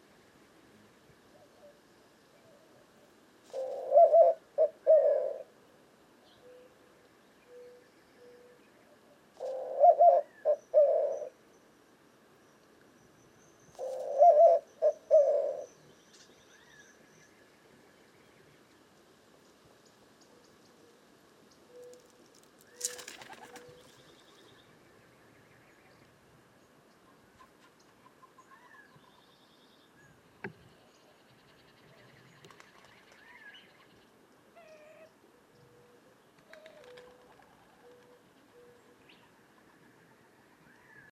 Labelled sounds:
White-winged Dove (Zenaida asiatica)